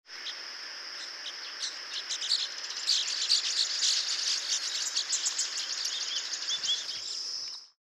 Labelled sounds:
Bronze Mannikin (Spermestes cucullata)
- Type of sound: call
- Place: Kabompo gorge, North-Western province, Zambia
- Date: 2019-09-17 07:00